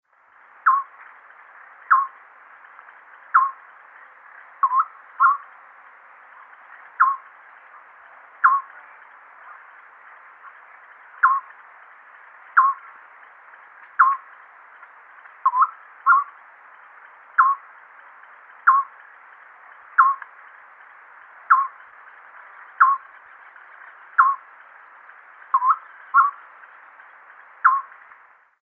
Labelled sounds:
Band-tailed Nighthawk (Nyctiprogne leucopyga)
- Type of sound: song
- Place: Ruta Transpantaneira-Puerto Jofre, Brazil
- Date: 1990-11-16